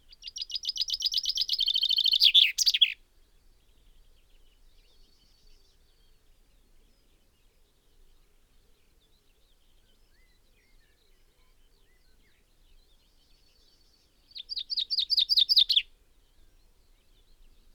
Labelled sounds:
Common Chaffinch (Fringilla coelebs)
- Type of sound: song